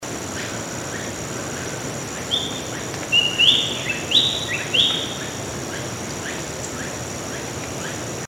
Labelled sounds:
Long-tailed Triller (Lalage leucopyga)
- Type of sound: song
- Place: mid Baranaigasi Ridge, Makira, Solomon Islands
- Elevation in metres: 550
- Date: 2006-12-05 09:02
- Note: Not seen. Tape ref. B 107